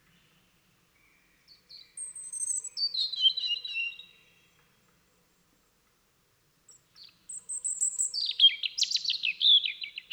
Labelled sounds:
European Robin (Erithacus rubecula)
- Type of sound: song